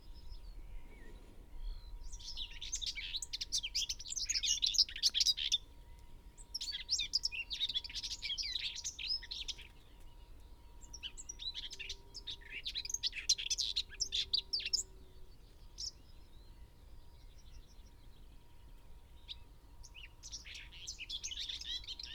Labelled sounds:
Common Whitethroat (Curruca communis)
- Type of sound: call, song
- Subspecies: communis
- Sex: male
- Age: adult
- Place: Great Britain (near Helperthorpe), North Yorkshire, England, United Kingdom
- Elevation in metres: 80
- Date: 2021-05-11 08:15
- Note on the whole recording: Whitethroat song ... dpa 4060s in parabolic to MixPre3 ... not edited ... background noise ... two males having a dispute